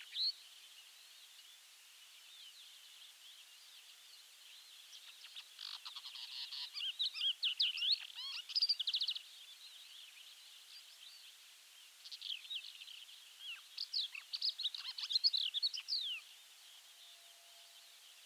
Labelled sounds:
Thekla's Lark (Galerida theklae)